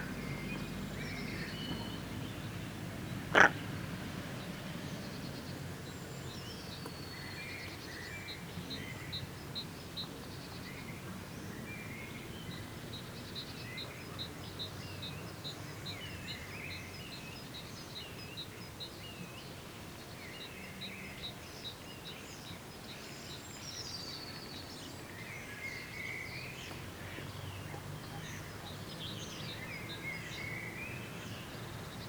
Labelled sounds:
Common Merganser (Mergus merganser)
- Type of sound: call